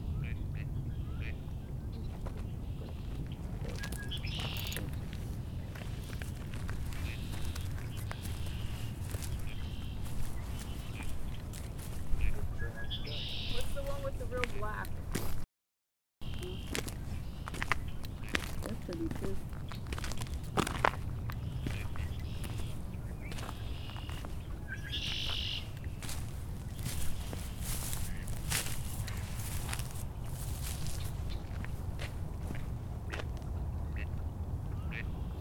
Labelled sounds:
Gadwall (Mareca strepera)
- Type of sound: call
- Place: Lyndhurst, Bergen County, New Jersey, United States
- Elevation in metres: 0
- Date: 2022-02-26 08:30